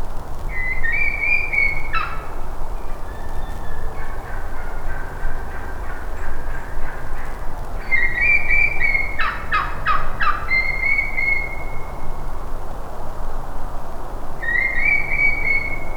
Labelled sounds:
Wild Turkey (Meleagris gallopavo)